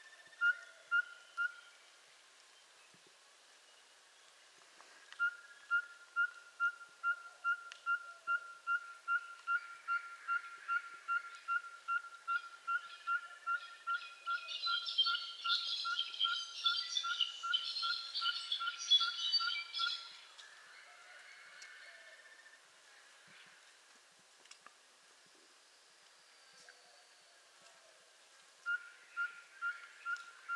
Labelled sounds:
Colima Pygmy Owl (Glaucidium palmarum)
- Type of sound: song